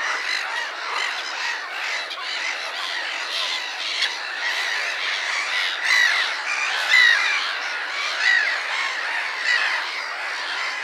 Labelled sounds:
Black-headed Gull (Chroicocephalus ridibundus)